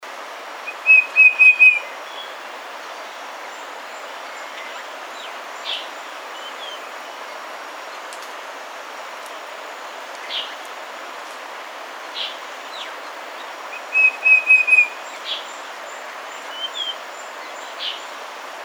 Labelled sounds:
Rufous-capped Babbler (Cyanoderma ruficeps)
- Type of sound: call, song
- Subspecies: davidi
- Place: Shangrao, Jiangxi, China
- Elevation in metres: 80
- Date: 2014-05-14 08:14